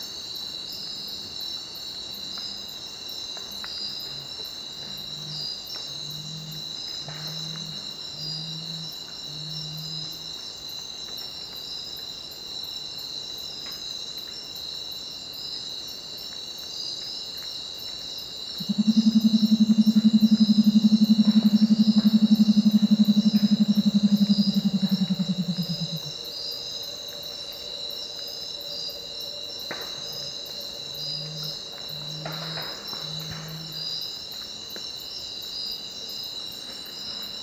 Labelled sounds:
Papuan Frogmouth (Podargus papuensis)
- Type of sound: call, song
- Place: Old Coen Track, Iron Range National Park, Queensland, Australia
- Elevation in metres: 40
- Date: 2018-09-28 20:30
- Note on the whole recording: Drumming calls and some softer, slower typical calls from 1:21. Marbled Frogmouth calling in far distance with higher-pitcher kooloo calls